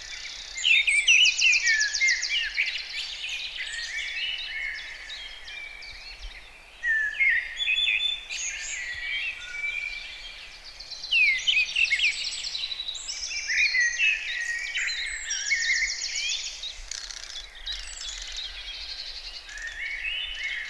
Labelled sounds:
Mistle Thrush (Turdus viscivorus)
- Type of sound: call